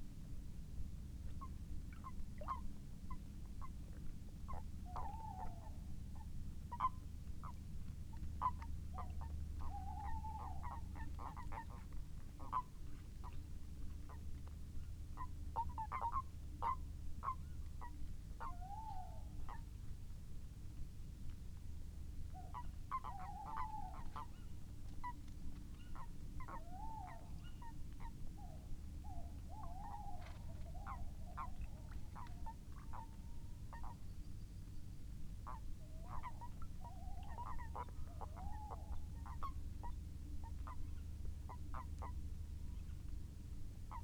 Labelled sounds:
Common Toad (Bufo bufo)
- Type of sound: advertisement call